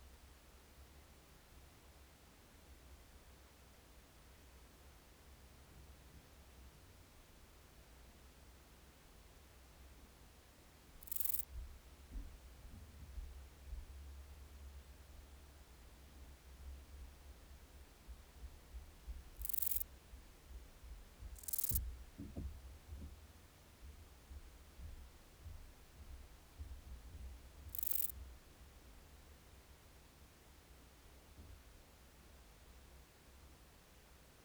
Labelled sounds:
Euthystira brachyptera
- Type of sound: calling song